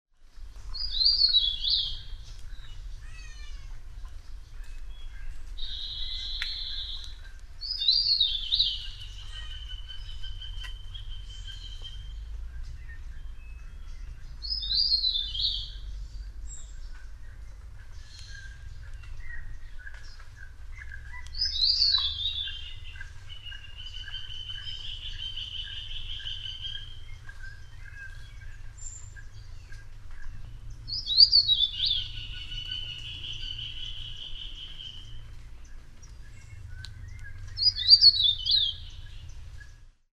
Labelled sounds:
Grey-throated Chat (Granatellus sallaei)
- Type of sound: song
- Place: PN Tikal, Petén, Guatemala
- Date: 2024-02-19 08:00